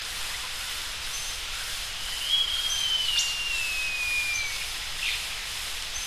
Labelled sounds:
Sharpbill (Oxyruncus cristatus)
- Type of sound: song
- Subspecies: cristatus
- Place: Intervales National Park, Sao Paulo, Brazil
- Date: 2004-08-04 17:00
- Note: ID certainty 80%. (Archiv. tape 330 side A track 26 seq. A)